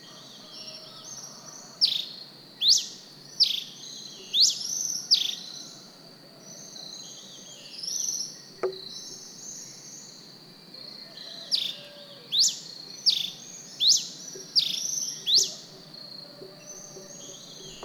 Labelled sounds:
Grey Pileated Finch (Coryphospingus pileatus)
- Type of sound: song